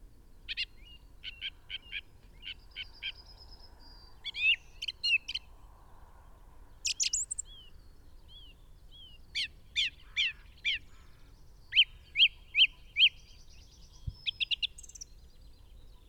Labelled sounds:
Song Thrush (Turdus philomelos)
- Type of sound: song